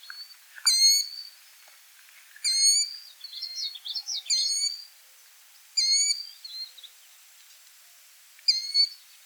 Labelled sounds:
Killdeer (Charadrius vociferus)
- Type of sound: call
- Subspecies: vociferus
- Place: Topolobampo, Ahome, Sinaloa, Mexico
- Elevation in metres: 40
- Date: 2020-03-21 08:00